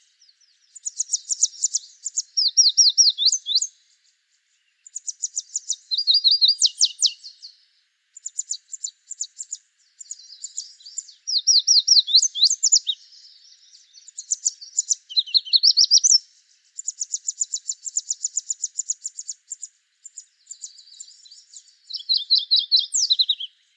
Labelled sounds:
American Yellow Warbler (Setophaga aestiva)